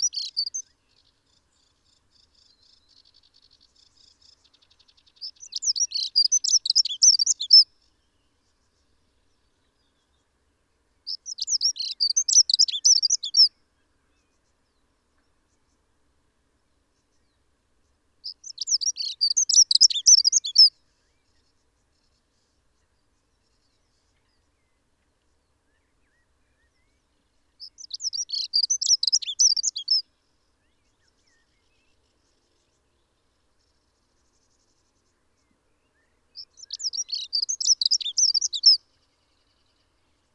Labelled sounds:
Dunnock (Prunella modularis)
- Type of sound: song